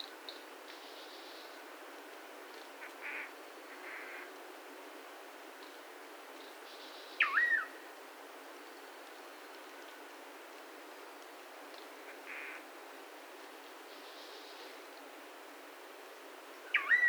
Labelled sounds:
Blue Manakin (Chiroxiphia caudata)
- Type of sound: Lekking display